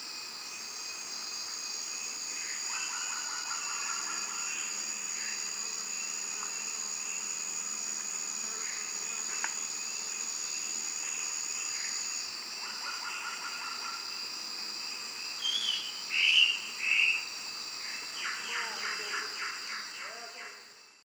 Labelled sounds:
Black-spotted Bare-eye (Phlegopsis nigromaculata)
- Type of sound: song